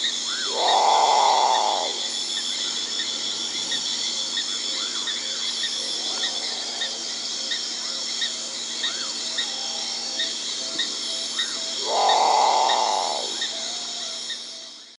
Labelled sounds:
Great Potoo (Nyctibius grandis)
- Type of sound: song